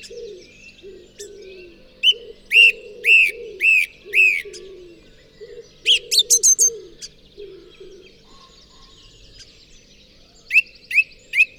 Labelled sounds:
Song Thrush (Turdus philomelos)
- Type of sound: song